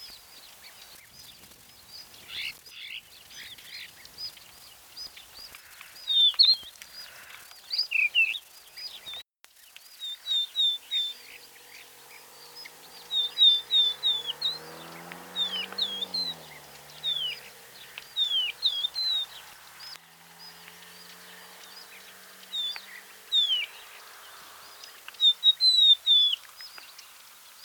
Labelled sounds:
Crested Lark (Galerida cristata)